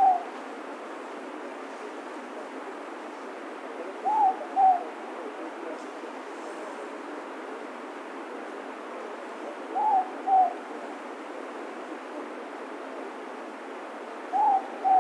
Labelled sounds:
Morepork (Ninox novaeseelandiae)
- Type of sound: song